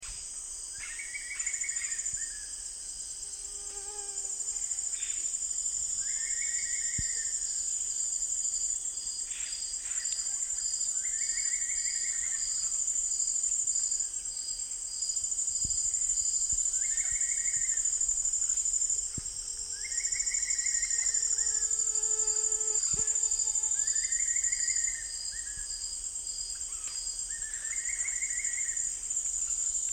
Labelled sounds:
Bright-rumped Attila (Attila spadiceus)
- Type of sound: song
- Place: San Lorenzo (pipeline track), Loreto, Peru
- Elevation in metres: 150
- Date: 2013-06-10
- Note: Song after playback of its own song